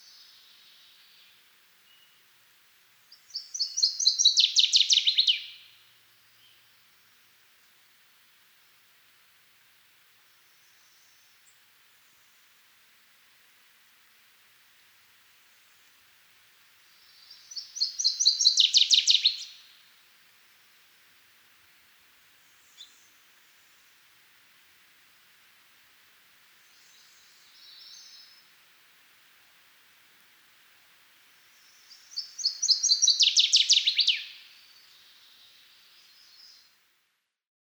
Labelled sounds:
Northern Waterthrush (Parkesia noveboracensis)
- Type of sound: song